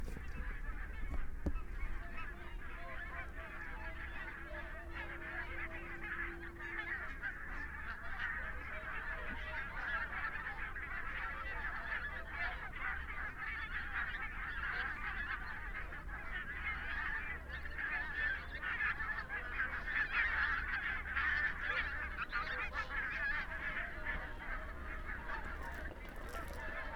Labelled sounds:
Pink-footed Goose (Anser brachyrhynchus)
- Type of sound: call, flight call
- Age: adult
- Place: Caerlaverock WWT, Dumfriesshire, Scotland, United Kingdom
- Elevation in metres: 10
- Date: 2022-01-31 07:37
- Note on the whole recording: Pink-footed geese call ... dpa 4060s in parabolic to MixPre3 ... not edited ... background noise